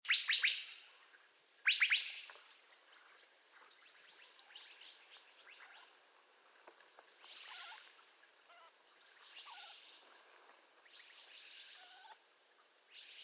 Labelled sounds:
Curve-billed Thrasher (Toxostoma curvirostre)
- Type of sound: dawn calling, song
- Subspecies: celsum
- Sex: male, uncertain
- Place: Portal, Arizona, United States
- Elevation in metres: 1400
- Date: 2020-11-07 06:16
- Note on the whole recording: started with medium-distance calling bird, switching to very soft churring from a different bird (loudest after 1:25) (also Gambel's Quail soft conversational calls on roost), then churring switched to very loud calls, the more chortles and churring calls after 2:15; after partial annotation, then brief song from two or three different birds (loudest after 4:19) as well as more chortles and churrs; a couple of many-note call series after 1:14 and 2:51; interval shortened at 3:37 by 13 seconds to remove partial annotation